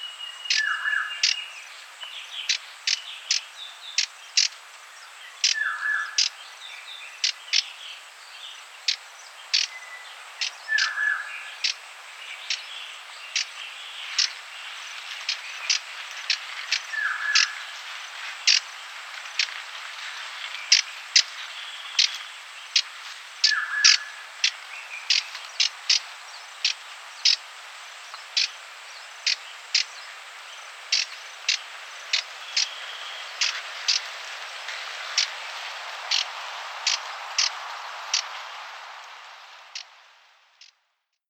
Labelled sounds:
Aberrant Bush Warbler (Horornis flavolivaceus)
- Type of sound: call